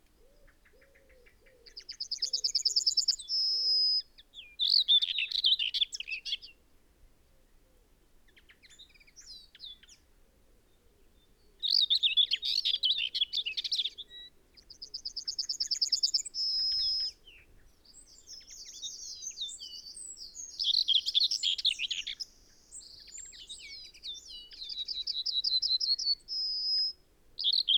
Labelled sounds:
Common Whitethroat (Curruca communis)
- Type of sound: song